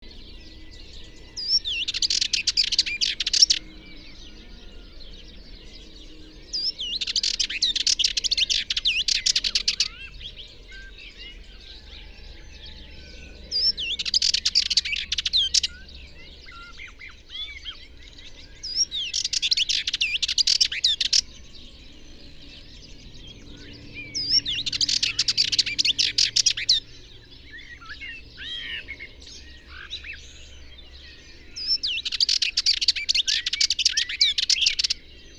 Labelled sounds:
Sardinian Warbler (Curruca melanocephala)
- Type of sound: song
- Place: Tierra de Trujillo (near Trujillo), Cáceres, Extremadura, Spain
- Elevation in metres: 550
- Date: 2012-05-28 07:30